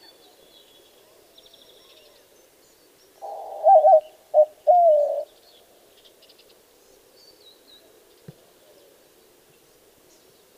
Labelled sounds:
White-winged Dove (Zenaida asiatica)
- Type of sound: song